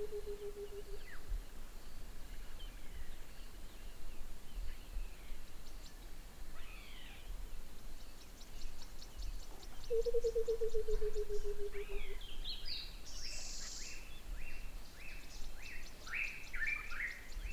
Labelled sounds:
Burchell's Coucal (Centropus burchellii)
- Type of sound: song